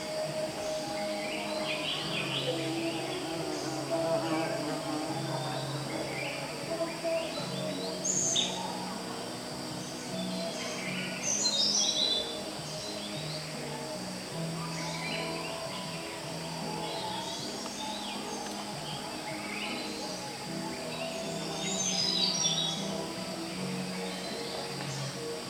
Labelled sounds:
Hainan Blue Flycatcher (Cyornis hainanus)
- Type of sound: song